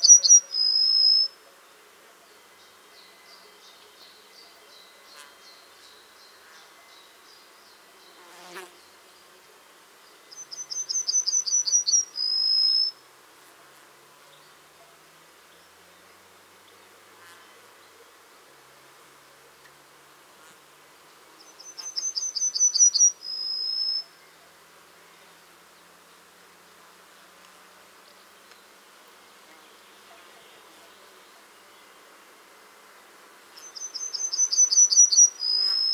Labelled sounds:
Yellowhammer (Emberiza citrinella)
- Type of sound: song